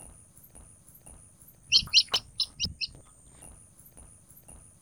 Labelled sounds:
Northern Jacana (Jacana spinosa)
- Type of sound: call
- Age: adult
- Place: Lagunas de Oxidacion, El Progreso, Yoro, Honduras
- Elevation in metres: 30
- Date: 2019-12-24 09:30
- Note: Grabado con Tascam DR-05, se edito grabación en Audacity para subir el volumen de la grabación